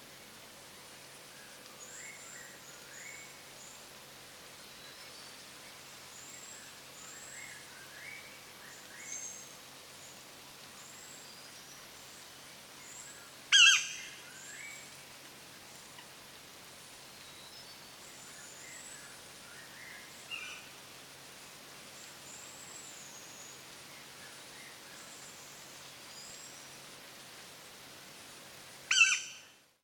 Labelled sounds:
Greater Yellownape (Chrysophlegma flavinucha)
- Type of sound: call